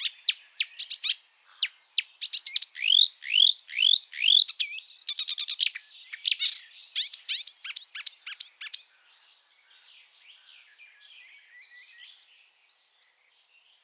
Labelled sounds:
Marsh Warbler (Acrocephalus palustris)
- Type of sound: song